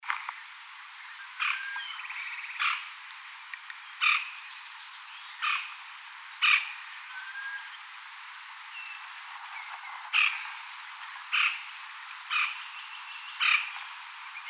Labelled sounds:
Plain Chachalaca (Ortalis vetula)
- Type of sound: song
- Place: La Paz, Departamento de La Paz, Honduras
- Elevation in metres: 750
- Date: 2020-05-01 07:30
- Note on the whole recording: Grabado con Olympus LS P4 sin micrófono externo. se normalizo el canto a -3dB. el lugar es un bosque seco. el ave estaba sobre el dosel de un abrol de aproxidamente 6 metros, el dia era nublado, posiblemente por el humo de los incendios